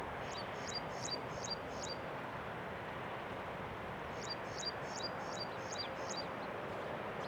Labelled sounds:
Graceful Prinia (Prinia gracilis)
- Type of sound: song
- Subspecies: hufufae
- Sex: male
- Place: Askar Signal Terminus (near Askar), Al-Muḥāfaẓat al-Janūbīyah, Bahrain
- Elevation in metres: 0
- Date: 2022-01-07 12:00